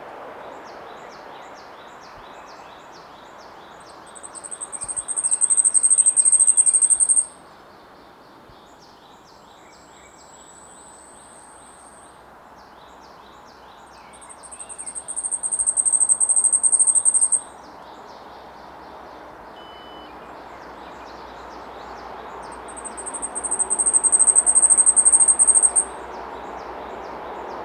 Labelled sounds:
Asian Stubtail (Urosphena squameiceps)
- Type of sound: song